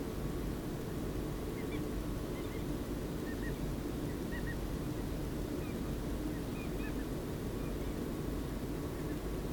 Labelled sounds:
Bar-tailed Godwit (Limosa lapponica)
- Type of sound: nocturnal flight call
- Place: Uppsala, Uppsala, Uppsala län, Sweden
- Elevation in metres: 30
- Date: 2022-08-31 03:40
- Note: Nocmig in suburban Uppsala with Telnga parabolic and Zoom F2. I recognise it but can't place it